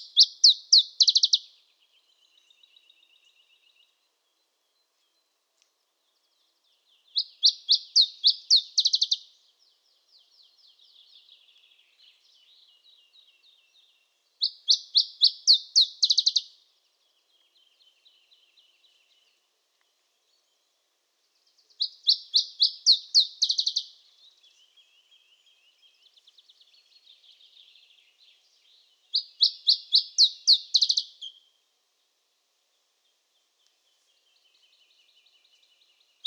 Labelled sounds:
Iberian Chiffchaff (Phylloscopus ibericus)
- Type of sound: song